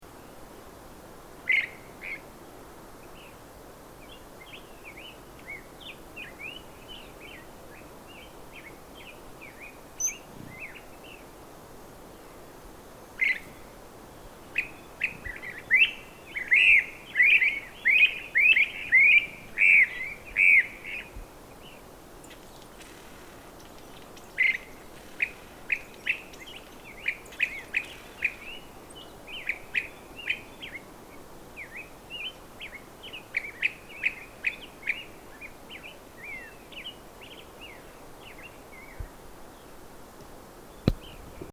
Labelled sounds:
Brown-crested Flycatcher (Myiarchus tyrannulus)
- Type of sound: call
- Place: Sunny Flat Campground, Cave Creek Canyon, Chiricahua Mountains, Cochise County, Arizona, United States
- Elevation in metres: 1600
- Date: 2017-05-14 05:20
- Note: Early morning calls. I think there were two birds calling at one point. In small grove of Sycamores, moving also into nearby oaks. Mostly high up in the trees, maybe 20 to 30 ft above ground